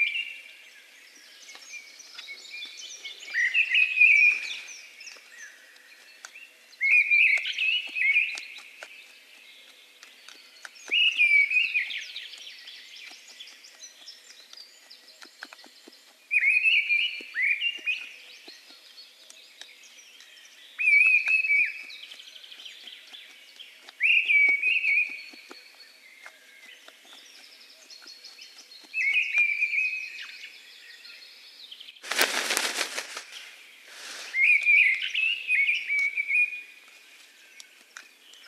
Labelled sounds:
Mistle Thrush (Turdus viscivorus)
- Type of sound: song